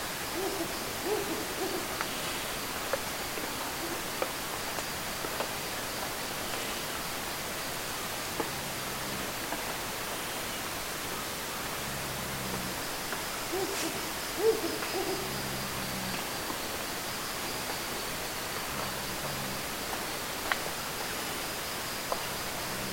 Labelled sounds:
African Wood Owl (Strix woodfordii)
- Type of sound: call